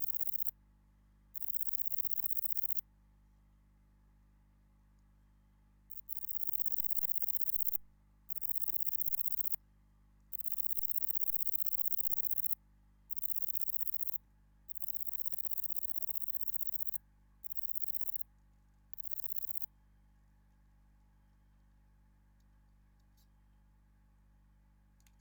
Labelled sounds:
Bicolorana bicolor
- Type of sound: calling song